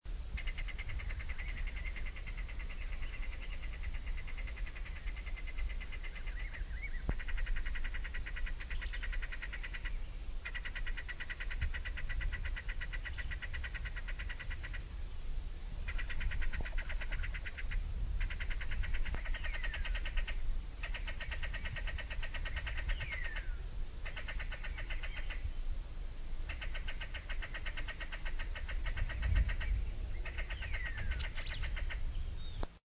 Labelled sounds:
Ringed Kingfisher (Megaceryle torquata)
- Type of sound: call
- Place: Isla Yacyretá, Itapúa, Paraguay
- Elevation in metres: 80
- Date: 2001-11-21 09:00